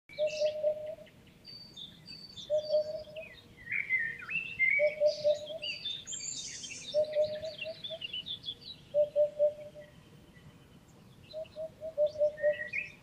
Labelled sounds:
Eurasian Hoopoe (Upupa epops)
- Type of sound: song
- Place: Brandenburg (near Spreenhagen), Brandenburg, Germany
- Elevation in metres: 40
- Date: 2017-05-21 07:03